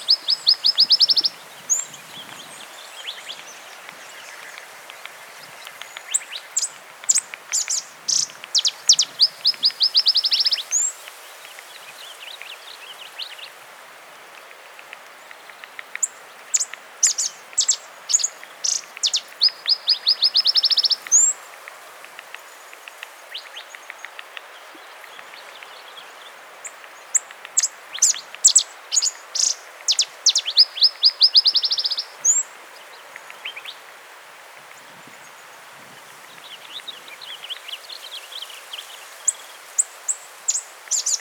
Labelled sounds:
Botteri's Sparrow (Peucaea botterii)
- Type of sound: song